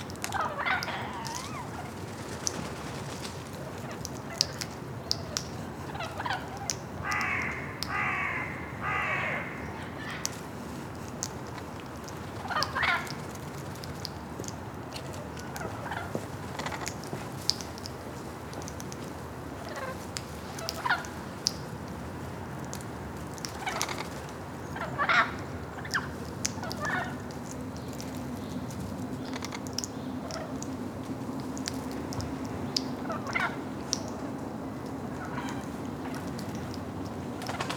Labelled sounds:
Yellow-headed Amazon (Amazona oratrix)